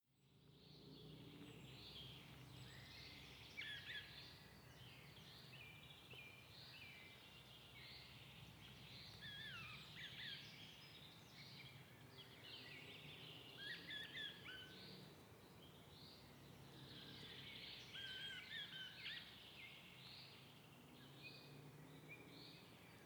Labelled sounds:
Common Blackbird (Turdus merula)
- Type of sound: aberrant, song
- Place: Naturpark Stromberg-Heuchelberg, Baden-Württemberg, Germany
- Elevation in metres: 300
- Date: 2018-05-06 19:59